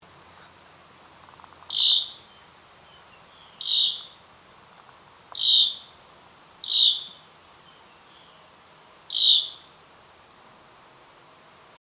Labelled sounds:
Apapane (Himatione sanguinea)
- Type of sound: call
- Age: adult
- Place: Alakai Swamp Trail, Kauai County, Hawaii, United States
- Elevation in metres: 1200
- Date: 2023-12-29 09:00
- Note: calling and foraging about 10m away in ohia forest